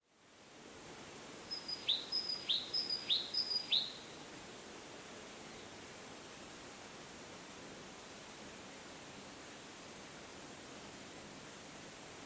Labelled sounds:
Great Tit (Parus major)
- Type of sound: song
- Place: Haaslava Parish, Tartumaa, Estonia
- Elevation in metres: 70
- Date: 2016-03-05 10:00